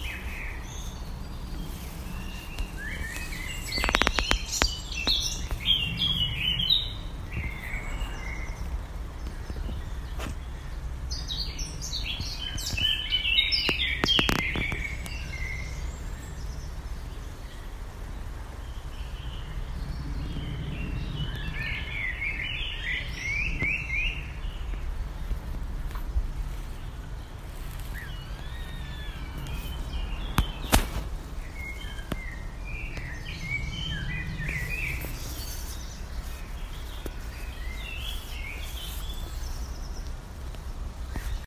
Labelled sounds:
Eurasian Blackcap (Sylvia atricapilla)
- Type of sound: song